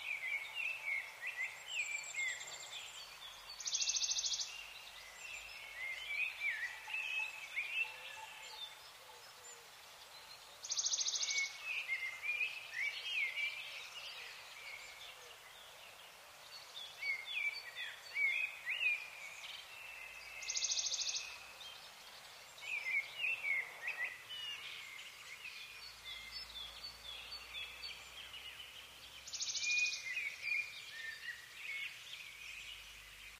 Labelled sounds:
Western Bonelli's Warbler (Phylloscopus bonelli)
- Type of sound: song